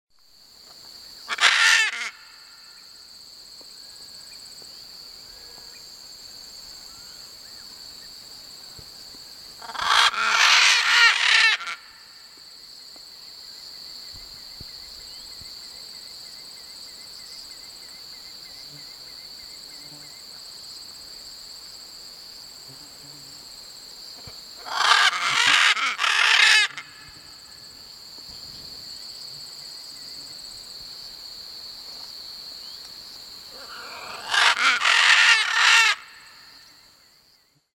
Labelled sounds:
Blue-and-yellow Macaw (Ara ararauna)
- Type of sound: song
- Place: Estancia Caparu, Santa Cruz, Bolivia
- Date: 2005-02-12